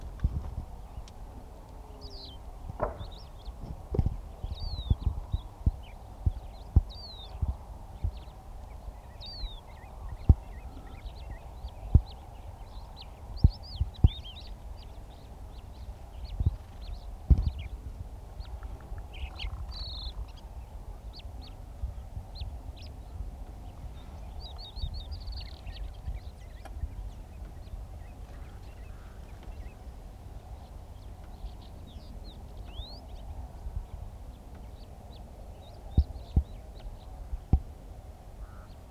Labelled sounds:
Grey-backed Sparrow-Lark (Eremopterix verticalis)
- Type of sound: call
- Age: adult
- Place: Vredeshof, The Willows rd, Bloemfontein, Free State, South Africa
- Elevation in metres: 1400
- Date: 2023-07-15 09:00
- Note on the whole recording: small groups foraging in sandy road with adjacent stubble lands. Flying around